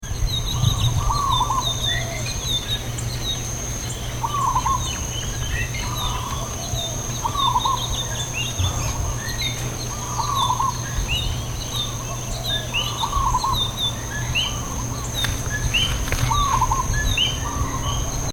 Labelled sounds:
Zebra Dove (Geopelia striata)
- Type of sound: call, duet
- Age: adult
- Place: Island of Hawai'i (near Keaau), Hawaii County, Hawaii, United States
- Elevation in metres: 90
- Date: 2016-06-29 18:00
- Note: Recorded in evening near Keeau with two doves calling in duet and Coqui frogs just starting up in background. Recorded with Zoom H2N in .wav format; normalized, then converted to mp3